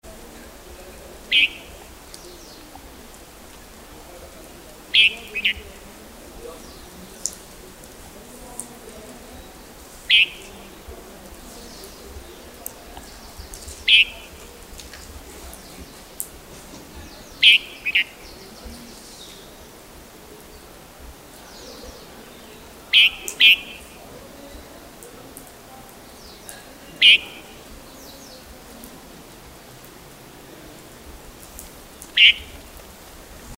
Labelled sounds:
Red-vented Bulbul (Pycnonotus cafer)
- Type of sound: call
- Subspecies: humayuni
- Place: Dhikala Forest Rest House, Jim Corbett National Park, Uttaranchal, India
- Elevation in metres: 600
- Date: 2011-03-04
- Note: Calling from the antena above our room